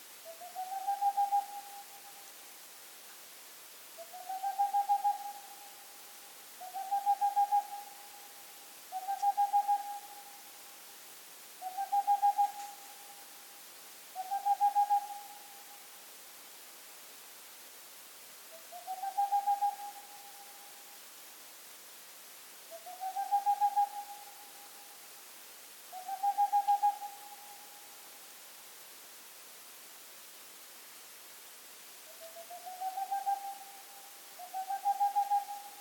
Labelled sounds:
Boreal Owl (Aegolius funereus)
- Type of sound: song